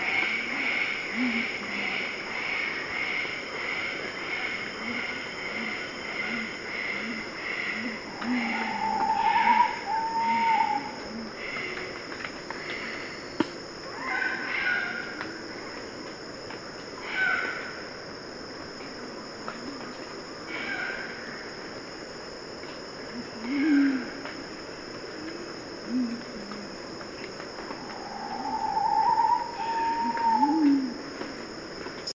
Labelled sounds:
Papuan Pitta (Erythropitta macklotii)
- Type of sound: Song